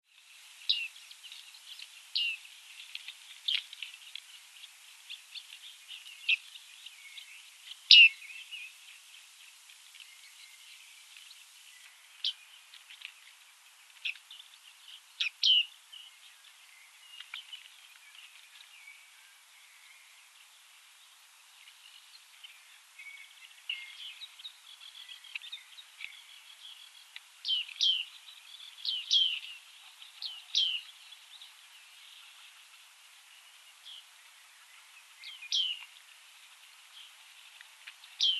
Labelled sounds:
Bearded Reedling (Panurus biarmicus)
- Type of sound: call
- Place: Engures ezers, Latvia
- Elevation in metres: 0
- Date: 2017-05-24 13:52
- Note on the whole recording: Recorded from webcam Bittern (Lielais dumpis), Lake Engure, Latvia